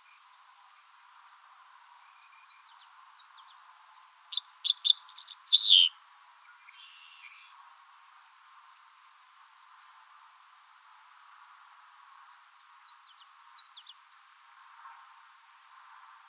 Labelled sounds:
Dickcissel (Spiza americana)
- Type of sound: song